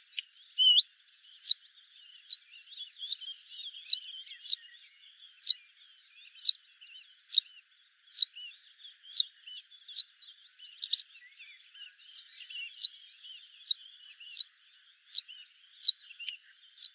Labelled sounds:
Bluethroat (Luscinia svecica)
- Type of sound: alarm call